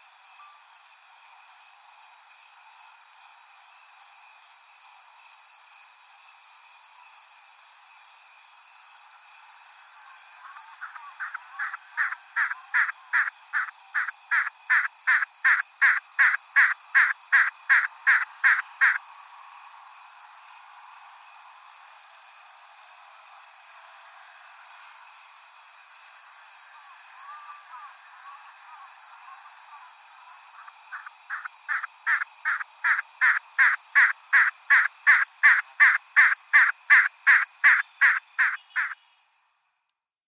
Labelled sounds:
Giant Snipe (Gallinago undulata)
- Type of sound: song